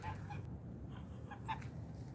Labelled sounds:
Greylag Goose (Anser anser)
- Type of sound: call
- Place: Lasithi (near Agios Nikolaos), Crete, Decentralized Administration of Crete, Greece
- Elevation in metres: 0
- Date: 2022-09-28 8:00
- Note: saltwater lake, feral bird